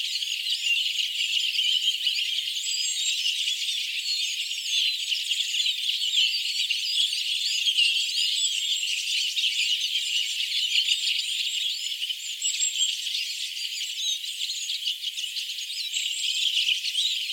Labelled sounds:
Redwing (Turdus iliacus)